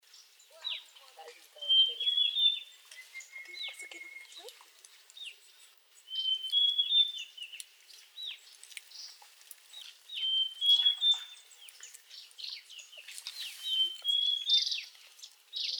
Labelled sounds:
Large Niltava (Niltava grandis)
- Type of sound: song
- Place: Location Pemayangtse Monastery area, West Sikkim, Sikkim, India
- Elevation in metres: 2100
- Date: 2019-04-21 11:00